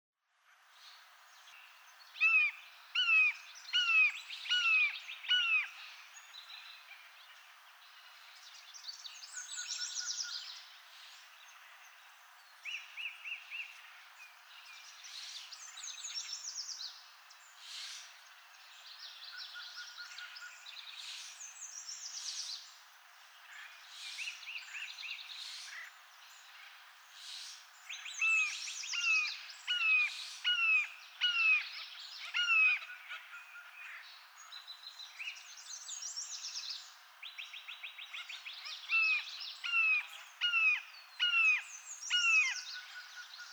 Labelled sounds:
Red-shouldered Hawk (Buteo lineatus)
- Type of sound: call
- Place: El Monte Rd, Lakeside, San Diego Co, California, United States
- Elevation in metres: 170
- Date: 2011-06-14 07:01